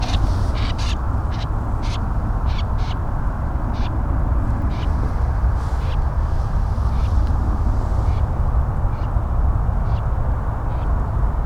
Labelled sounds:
Common Snipe (Gallinago gallinago)
- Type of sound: call, flight call
- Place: Ausgleichsfläche Fürholzen, Oberbayern, Bayern, Germany
- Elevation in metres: 460
- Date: 2018-11-10 16:00